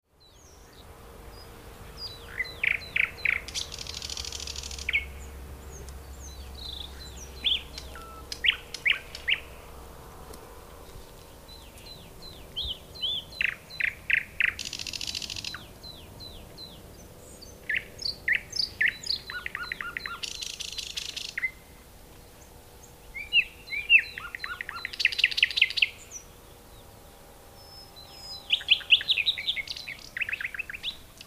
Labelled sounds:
Thrush Nightingale (Luscinia luscinia)
- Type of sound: Song
- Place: Zemi Valley, Cappadocia, Turkey
- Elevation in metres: 1100
- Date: 2007-04-27 08:00
- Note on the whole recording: A migrant which occasionally came out to feed on a gravel track in between singing